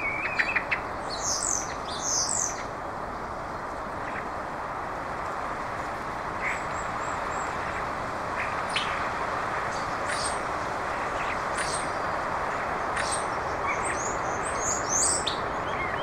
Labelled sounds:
Common Starling (Sturnus vulgaris)
- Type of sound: song